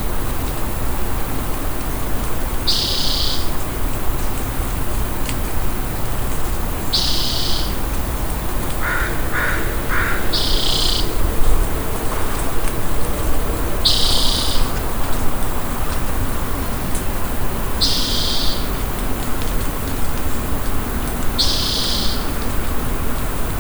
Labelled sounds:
Spotted Towhee (Pipilo maculatus)
- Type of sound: song